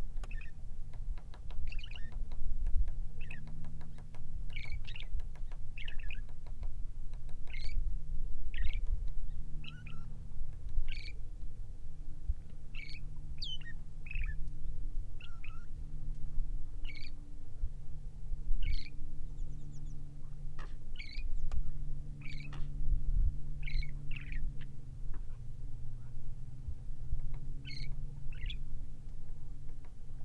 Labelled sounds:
Loggerhead Shrike (Lanius ludovicianus)
- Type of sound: song